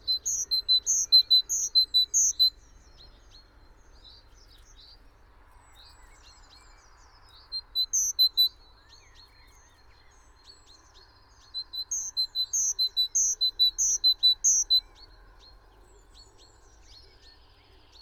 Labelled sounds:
Great Tit (Parus major)
- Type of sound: song